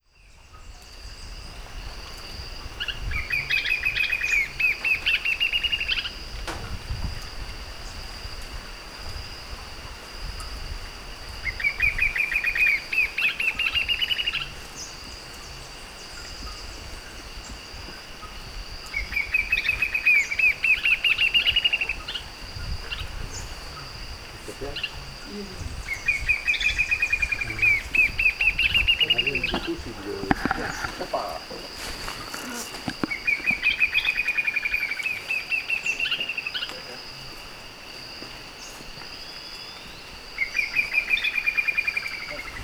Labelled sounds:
Dusky Antbird (Cercomacroides tyrannina)
- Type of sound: duet, song
- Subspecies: saturatior
- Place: Brownsberg Natuurpark, Brokopondo, Suriname
- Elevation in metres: 480
- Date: 2023-03-03 10:00